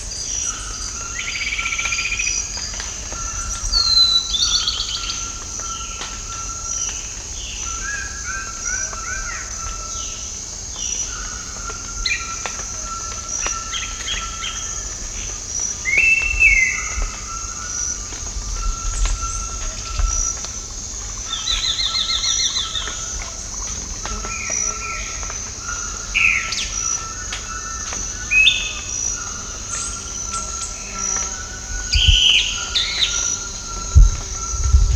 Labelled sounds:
Lawrence's Thrush (Turdus lawrencii)
- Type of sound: song